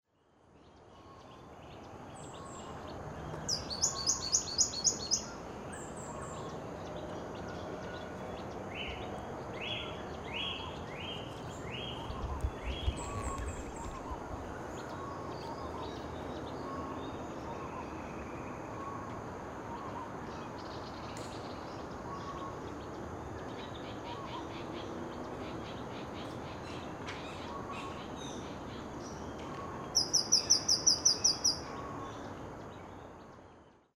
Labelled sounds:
Mistletoebird (Dicaeum hirundinaceum)
- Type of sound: song
- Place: Cairns, Queensland, Australia
- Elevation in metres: 0
- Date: 2015-08-13 06:00
- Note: Cairns Botanical Garden